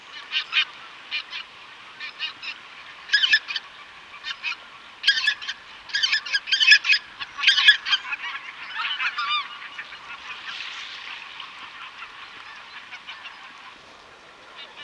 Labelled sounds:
Greater White-fronted Goose (Anser albifrons)
- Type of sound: call, flight call
- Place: Arrondissement de Sarrebourg-Château-Salins (near Gelucourt), Moselle, Grand Est, France
- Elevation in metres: 220
- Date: 2023-02-12 12:00